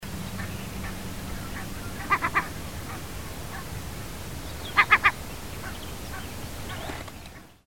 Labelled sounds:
Lesser Black-backed Gull (Larus fuscus)
- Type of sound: call
- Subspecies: intermedius
- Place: Hallands Väderö, Sweden
- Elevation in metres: 10
- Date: 2019-05-22 10:53